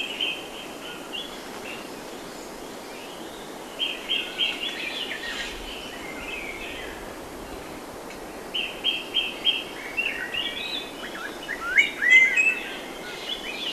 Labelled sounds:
Tanzanian Illadopsis (Illadopsis distans)
- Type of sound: song